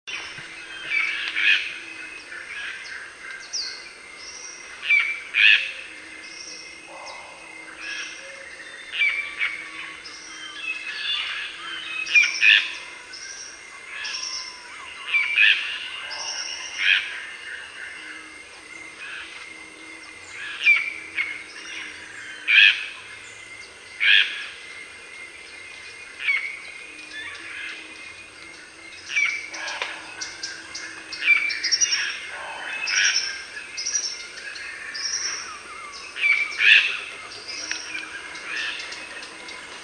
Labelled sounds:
Blue-throated Roller (Eurystomus gularis)
- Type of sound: call, song
- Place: New Eddubiase Forest South entrance, Ghana
- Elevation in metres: 195
- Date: 2016-01-16 08:35
- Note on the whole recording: Two birds, one in sound focus, about 40 m away, 25 m uo in tree